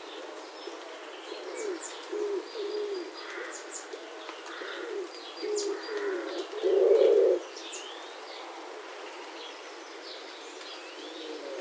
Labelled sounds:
Common Wood Pigeon (Columba palumbus)
- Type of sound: song